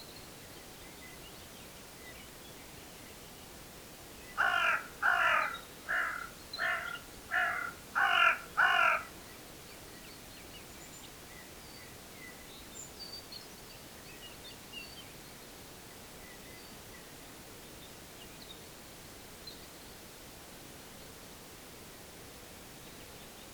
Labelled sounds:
Carrion Crow (Corvus corone)
- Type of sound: call